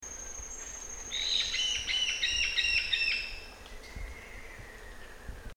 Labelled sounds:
Black-headed Parrot (Pionites melanocephalus)
- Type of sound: call
- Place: Amajari, State of Roraima, Brazil
- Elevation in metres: 130
- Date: 2019-01-25 07:30